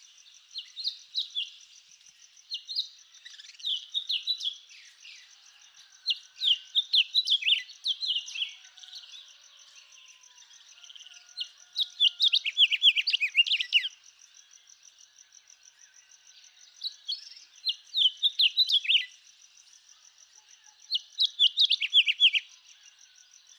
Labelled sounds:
House Finch (Haemorhous mexicanus)
- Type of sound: song
- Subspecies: roseipectus
- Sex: male
- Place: San Agustín Etla, San Agustín Etla, Oaxaca, Mexico
- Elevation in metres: 1700
- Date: 2021-04-22 07:00
- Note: Wildtronics Mono Amplified TAscam Dr05